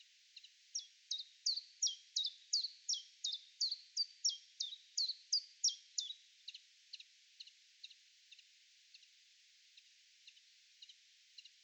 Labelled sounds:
Common Chiffchaff (Phylloscopus collybita)
- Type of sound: song